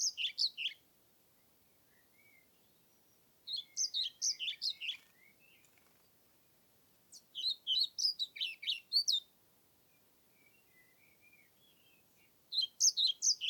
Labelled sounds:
European Pied Flycatcher (Ficedula hypoleuca)
- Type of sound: song